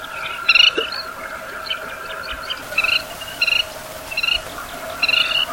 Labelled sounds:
Oriental Pratincole (Glareola maldivarum)
- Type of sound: flight call
- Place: Bakan, Pursat, Cambodia
- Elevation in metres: 20
- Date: 2015-02-11 08:30